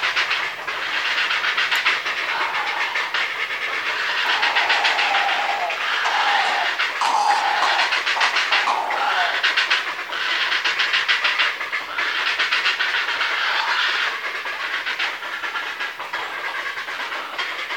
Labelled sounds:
Grey Heron (Ardea cinerea)
- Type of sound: call